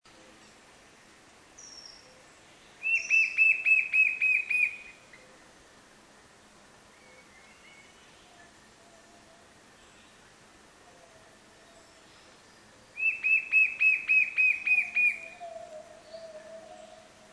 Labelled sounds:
White-shouldered Fire-eye (Pyriglena leucoptera)
- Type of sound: song
- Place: Road to Remanso, Lençóis, Chapada Diamantina, BA, Brazil
- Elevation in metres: 400
- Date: 2010-01-28 06:14